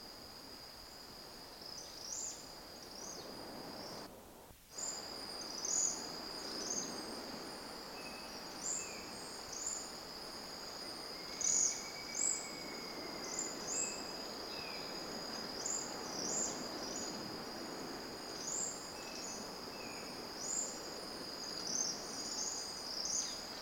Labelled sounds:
White-ruffed Manakin (Corapipo altera)